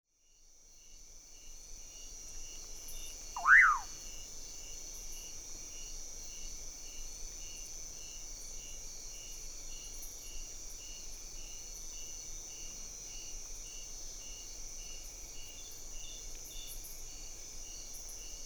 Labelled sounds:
Pauraque (Nyctidromus albicollis)
- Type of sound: song
- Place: PNN Los Churumbelos, Miraflor-Piamonte, Cauca, Colombia
- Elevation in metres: 550
- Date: 2016-08-03 19:00